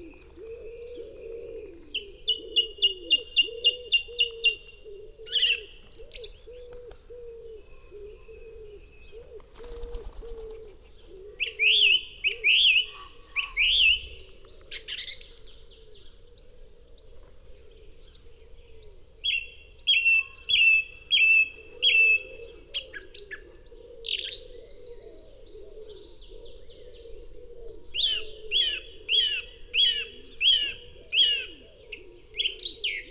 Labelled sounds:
Song Thrush (Turdus philomelos)